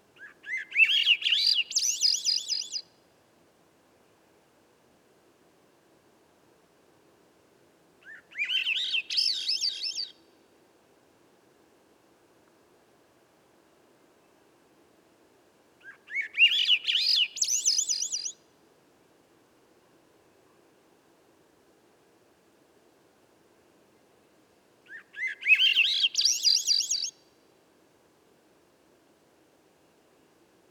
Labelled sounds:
Swainson's Thrush (Catharus ustulatus)
- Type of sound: song